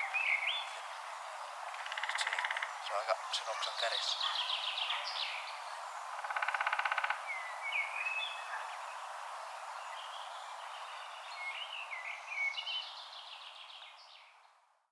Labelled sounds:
Lesser Spotted Woodpecker (Dryobates minor)
- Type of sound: drumming